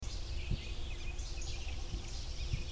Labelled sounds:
Wilson's Snipe (Gallinago delicata)
- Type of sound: call
- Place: Wood Buffalo (near Fort McMurray), Division No. 16, Alberta, Canada
- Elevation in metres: 260
- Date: 2013-06-01 05:00
- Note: Barely audible